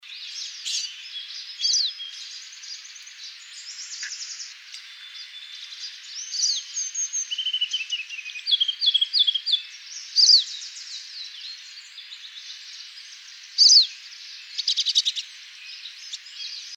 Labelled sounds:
Pine Siskin (Spinus pinus)
- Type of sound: call
- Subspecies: pinus
- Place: Fish Creek, near Hyder, Alaska, United States
- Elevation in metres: 40
- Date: 2014-06-24 08:48